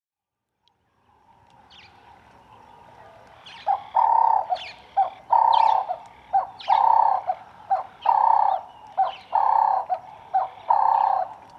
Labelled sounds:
Ring-necked Dove (Streptopelia capicola)
- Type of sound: song
- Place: Northern Tuli Game Reserve, Botswana
- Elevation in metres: 550
- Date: 2023-09-09 07:30